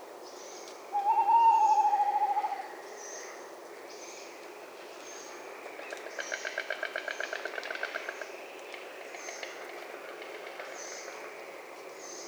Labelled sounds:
Tawny Owl (Strix aluco)
- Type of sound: song